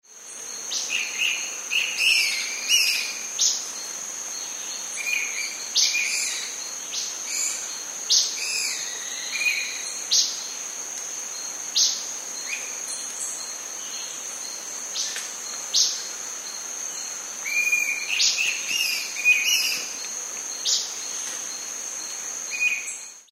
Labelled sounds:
Dusky-capped Flycatcher (Myiarchus tuberculifer)
- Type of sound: alarm call, flight call, song
- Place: Reserva Natural Cauquitá, Colombia
- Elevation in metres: 1100
- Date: 2019-01-31 10:30